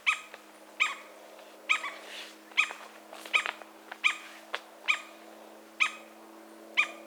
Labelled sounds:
Puerto Rican Woodpecker (Melanerpes portoricensis)
- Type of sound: call
- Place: Bosque Estatal De Guánica, Puerto Rico
- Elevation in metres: 160
- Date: 2016-11-10 10:00
- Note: Bird nearby but hidden from view due to dense scrub/trees